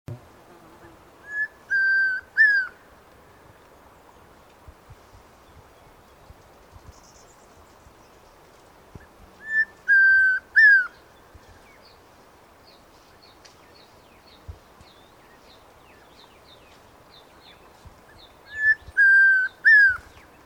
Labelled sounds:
Chestnut-crowned Antpitta (Grallaria ruficapilla)
- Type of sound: song
- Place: Bosque Cachil, Peru
- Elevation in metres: 2400
- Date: 2010-07-17 08:45
- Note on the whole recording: natural song recorded in dense semi-humid scrub